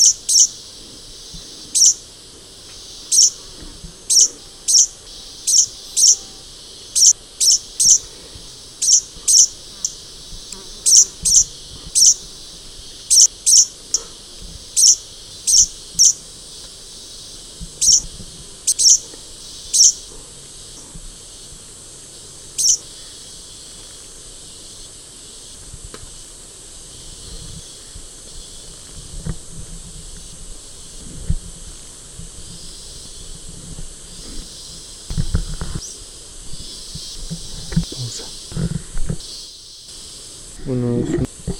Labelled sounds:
Long-billed Hermit (Phaethornis longirostris)
- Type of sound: song